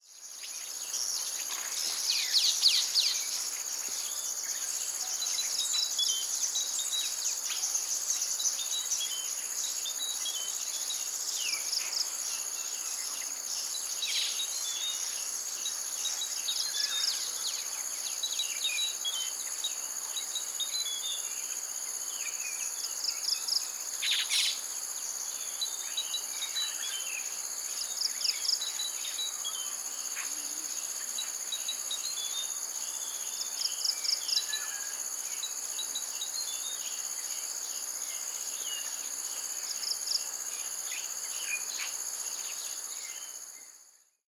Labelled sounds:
Blue-rumped Parrot (Psittinus cyanurus)
- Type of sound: flight call, subsong
- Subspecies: cyanurus
- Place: Sungai Tahan near Bumbun Cegar Anjing, Taman Negara, Jerantut, Pahang, Malaysia
- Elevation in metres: 90
- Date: 2023-08-27 09:30